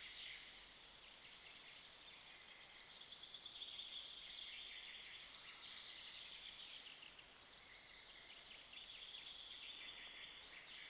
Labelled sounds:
Tree Pipit (Anthus trivialis)
- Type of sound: song